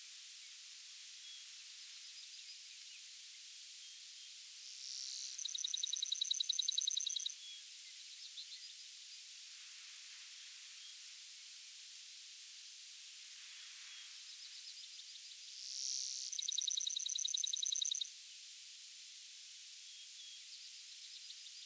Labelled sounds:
Brewer's Sparrow (Spizella breweri)
- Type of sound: song
- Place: Criterion Ranch, BLM, Wasco County, Oregon, United States
- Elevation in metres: 950
- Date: 2021-05-22 11:07